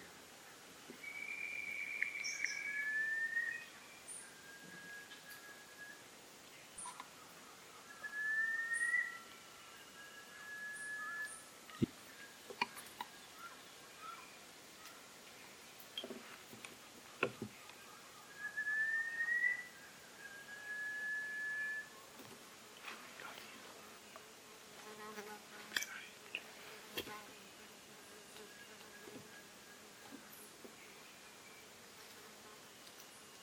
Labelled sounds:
Eastern Striolated Puffbird (Nystalus striolatus)
- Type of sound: song